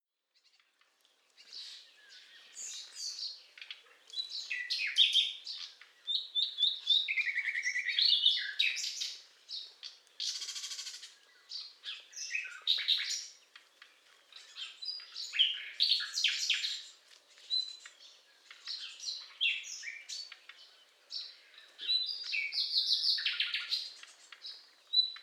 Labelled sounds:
Common Nightingale (Luscinia megarhynchos)
- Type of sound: song
- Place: Tiszaroff, Tiszafüred District, Jász-Nagykun-Szolnok, Hungary
- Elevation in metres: 90
- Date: 2021-07-04 5:54